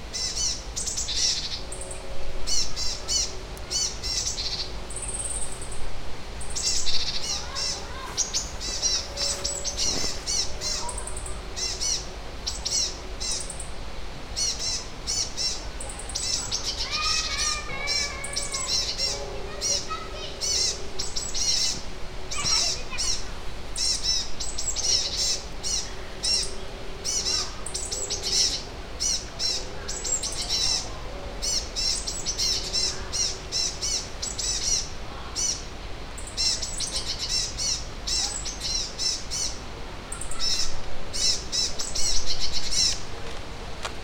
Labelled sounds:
Yellow-bellied Tit (Pardaliparus venustulus)